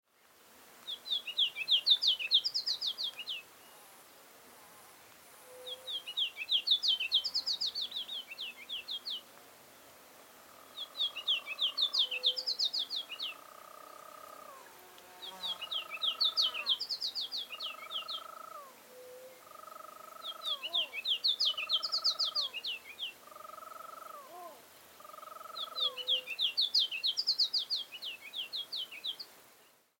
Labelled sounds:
Masked Yellowthroat (Geothlypis aequinoctialis)
- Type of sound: song
- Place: Awala-Yalimapo, digue, French Guiana
- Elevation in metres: 2
- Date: 2008-06-28